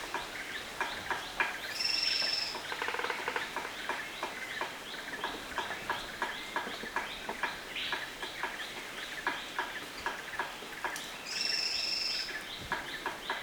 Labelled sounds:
White-browed Piculet (Sasia ochracea)